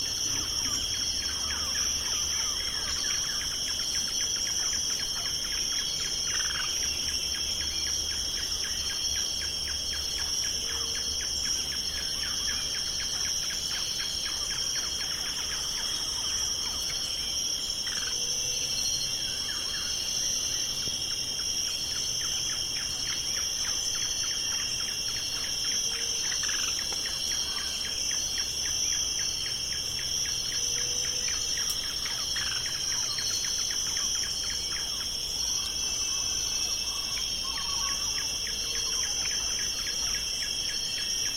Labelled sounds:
Southern White-fringed Antwren (Formicivora grisea)
- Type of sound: song
- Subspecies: grisea
- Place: Paragominas, PA, Brazil, Bacia 423
- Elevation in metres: 423
- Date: 2010-11-01 05:32